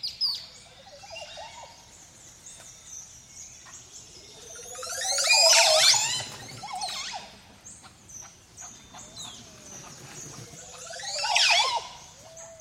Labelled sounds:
Montezuma Oropendola (Psarocolius montezuma)
- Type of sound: call